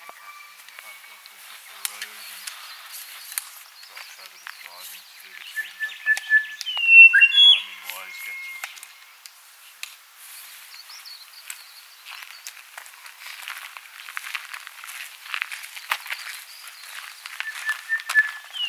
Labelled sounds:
Grey Shrikethrush (Colluricincla harmonica)
- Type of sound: song
- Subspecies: rufiventris
- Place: Narrogin, Town of Narrogin, Western Australia, Australia
- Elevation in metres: 360
- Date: 2018-12-02 07:00
- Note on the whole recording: Single individual perched in small tree in backyard of Bella's Country Place, Narrogin